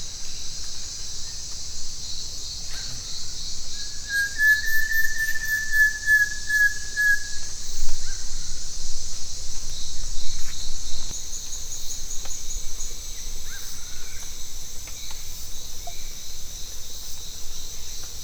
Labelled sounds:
Streak-chested Antpitta (Hylopezus perspicillatus)
- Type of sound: song